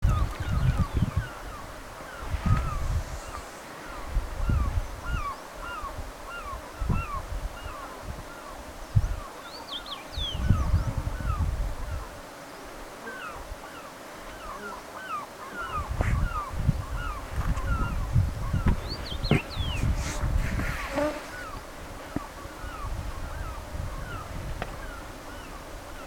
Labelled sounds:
Vega Gull (Larus vegae)
- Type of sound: flight call
- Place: Momskiy Natsional'nyy Ulus, Sakha Republic, Russian Federation
- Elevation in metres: 420
- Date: 2021-06-11 07:30